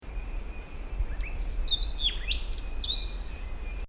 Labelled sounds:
Mountain Thornbill (Acanthiza katherina)
- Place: Mt Lewis, Atherton Tableland, Qld, Australia
- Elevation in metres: 1000
- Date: 2010-11-15